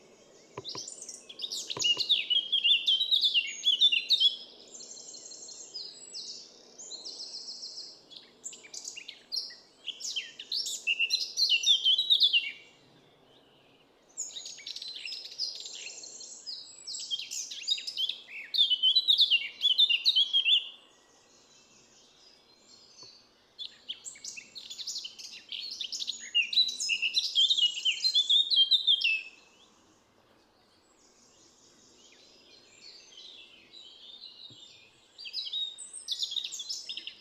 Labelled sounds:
Eurasian Blackcap (Sylvia atricapilla)
- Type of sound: imitation, song
- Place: Etang du rupt near La Chapelle-sur-Erdre, Loire-Atlantique, Pays de la Loire, France
- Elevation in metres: 20
- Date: 2022-05-04 08:30